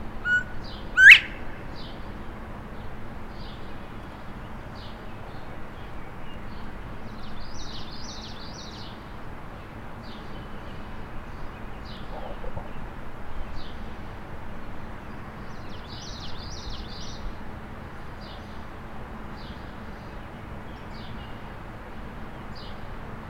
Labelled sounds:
Northern Bobwhite (Colinus virginianus)
- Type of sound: song